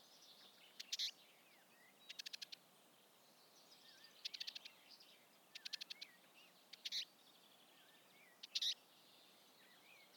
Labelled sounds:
Eurasian Siskin (Spinus spinus)
- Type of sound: call, song
- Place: Askö, Västerås, Sweden
- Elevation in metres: 10
- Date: 2015-04-04 08:07
- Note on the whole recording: Calls and song from a single bird in the top of a high tree